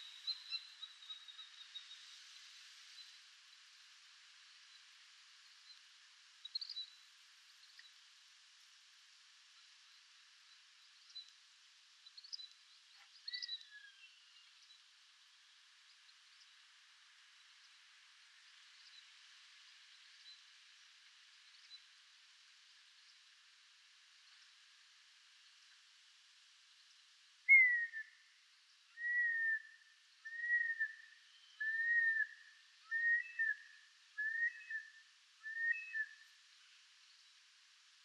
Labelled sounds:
Grey Hawk (Buteo plagiatus)
- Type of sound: song